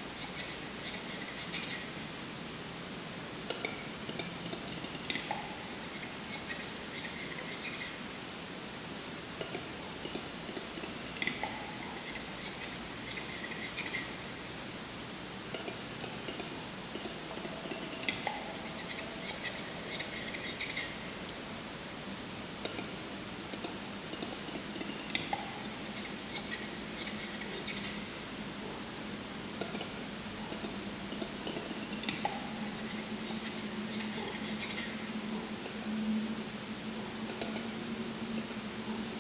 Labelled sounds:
Western Capercaillie (Tetrao urogallus)
- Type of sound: song